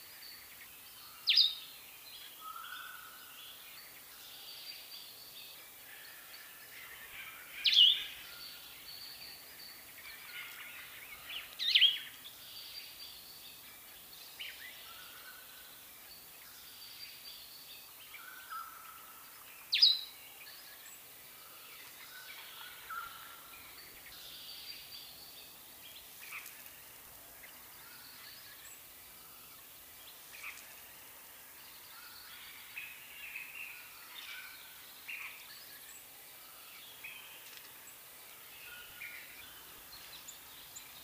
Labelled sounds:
Cassin's Vireo (Vireo cassinii)
- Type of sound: song